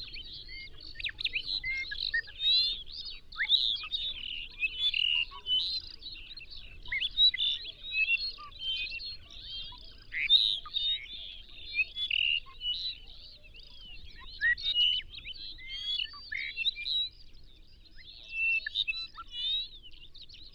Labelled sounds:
Dupont's Lark (Chersophilus duponti)
- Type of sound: song